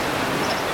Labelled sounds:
European Serin (Serinus serinus)
- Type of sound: flight call
- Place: Ebeltoft, Syddjurs Municipality, Central Denmark Region, Denmark
- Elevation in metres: 0
- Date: 2021-11-07 11:00